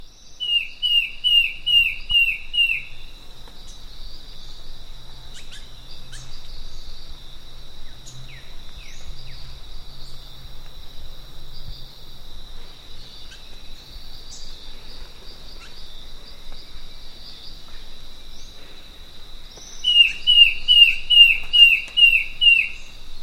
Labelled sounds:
Blue-lored Antbird (Percnostola immaculata)
- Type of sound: song
- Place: La Palma, La Palma, Cundinamarca, Colombia
- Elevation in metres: 1400
- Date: 2018-09-04 08:00